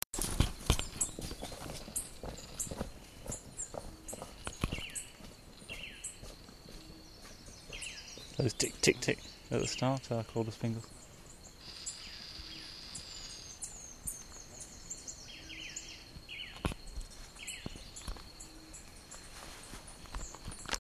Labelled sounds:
Common Bush Tanager (Chlorospingus flavopectus)
- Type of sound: call
- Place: Urpuma, Sandillani, PNN Cotapata, La Paz, Bolivia
- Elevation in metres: 1950